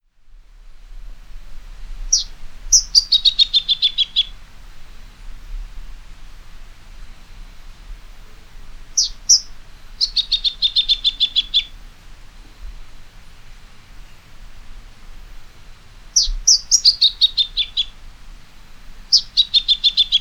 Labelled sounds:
Southern Yellowthroat (Geothlypis velata)
- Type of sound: song
- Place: Praia Grande, Praia Grande, Santa Catarina, Brazil
- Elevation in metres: 550
- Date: 2016-03-07 06:30